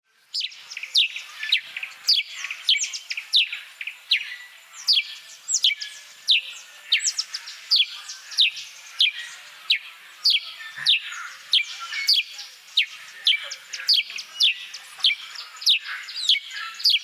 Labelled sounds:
Northern Grey-headed Sparrow (Passer griseus)
- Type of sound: song
- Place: Mabamba Bay, Busiro (near Entebbe), Wakiso, Central Region, Uganda
- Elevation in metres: 1100
- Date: 2015-02-22 10:18